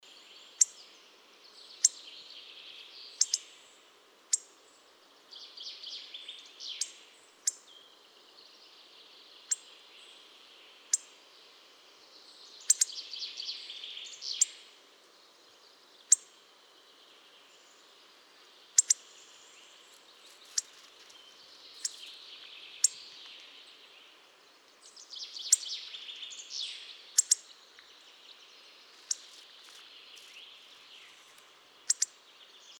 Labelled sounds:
Hawfinch (Coccothraustes coccothraustes)
- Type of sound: call
- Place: Elsenborn, Bütgenbach, Liège, Belgium
- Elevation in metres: 600
- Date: 2021-06-26